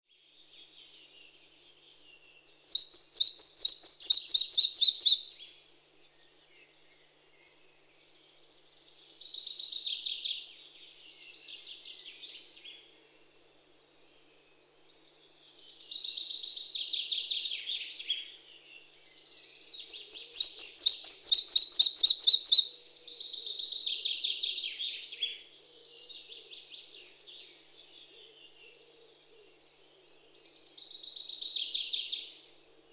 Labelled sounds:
Red-breasted Flycatcher (Ficedula parva)
- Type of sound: song
- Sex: male
- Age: adult
- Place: Garparör, Skövde Municipality, Västra Götalands län, Sweden
- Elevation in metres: 90
- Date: 1991-06-18 00:00
- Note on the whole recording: the recording is increased by 6 db